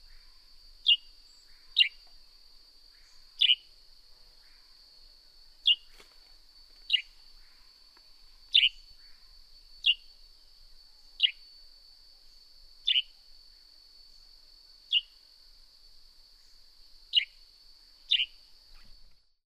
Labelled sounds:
Northern Grey-headed Sparrow (Passer griseus)